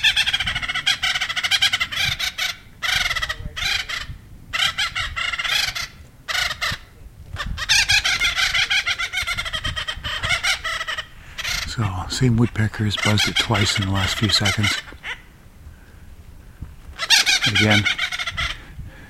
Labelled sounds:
Acorn Woodpecker (Melanerpes formicivorus)
- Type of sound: call